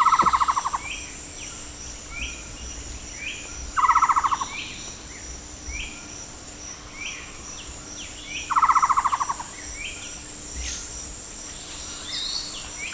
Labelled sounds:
Thrush-like Antpitta (Myrmothera campanisona)